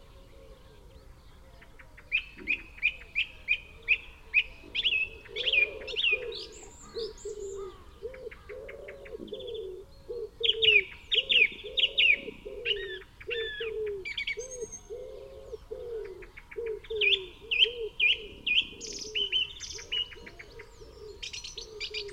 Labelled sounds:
Song Thrush (Turdus philomelos)
- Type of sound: song